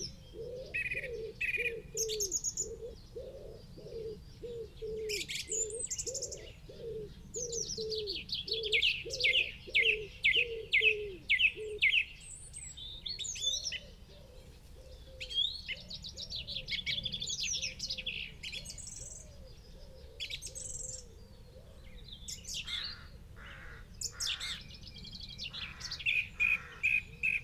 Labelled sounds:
Song Thrush (Turdus philomelos)
- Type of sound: song